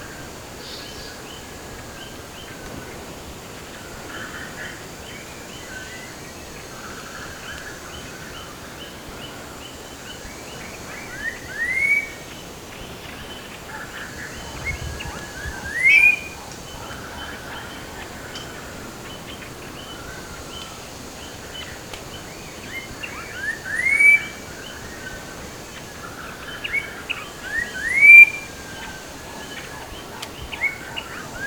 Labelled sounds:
Tanzanian Illadopsis (Illadopsis distans)